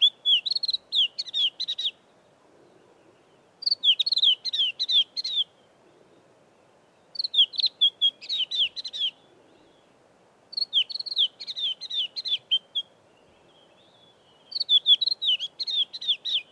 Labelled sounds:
White-browed Scrub Robin (Cercotrichas leucophrys)
- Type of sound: song